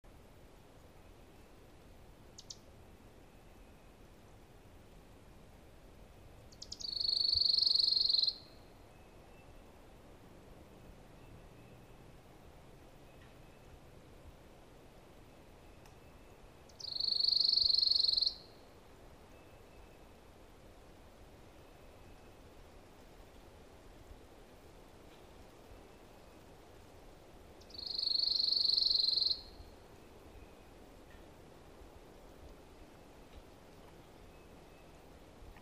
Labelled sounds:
Pine Warbler (Setophaga pinus)
- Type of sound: call, song
- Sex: male
- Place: Bankhead National Forest, Flint Creek Rd., Lawrence County, Alabama, United States
- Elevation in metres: 260
- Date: 2017-02-20 10:30
- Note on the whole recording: No modification. Bird singing from a mixed hardwood/pine forest on a ridge